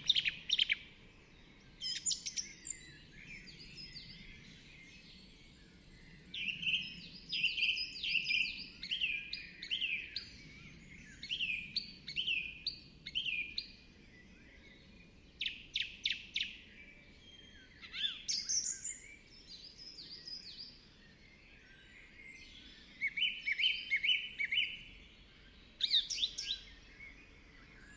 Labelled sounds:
Song Thrush (Turdus philomelos)
- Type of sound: song